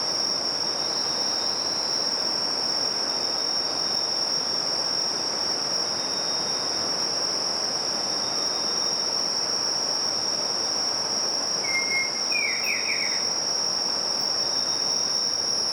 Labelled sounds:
Hook-billed Kingfisher (Melidora macrorrhina)
- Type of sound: song